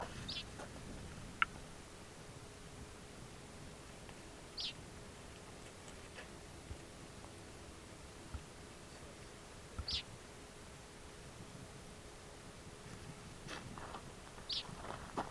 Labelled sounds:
Oriental Plover (Charadrius veredus)
- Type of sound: call, flight call
- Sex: male
- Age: adult
- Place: Bulgan, Ömnögovi, Mongolia
- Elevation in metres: 1400
- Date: 2017-05-22 05:00